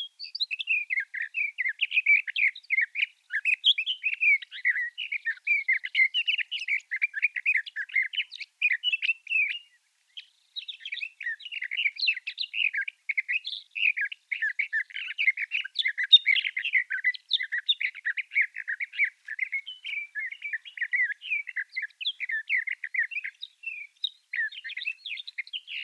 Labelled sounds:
Sage Thrasher (Oreoscoptes montanus)
- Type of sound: song